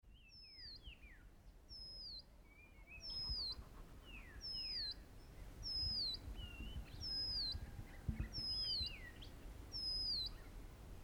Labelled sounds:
Band-winged Nightjar (Systellura longirostris)
- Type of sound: song
- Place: Cogua, Cundinamarca, Colombia
- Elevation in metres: 3070
- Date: 2015-02-28 17:45
- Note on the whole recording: Male singing from the ground in Grassland. Bird at 5 meters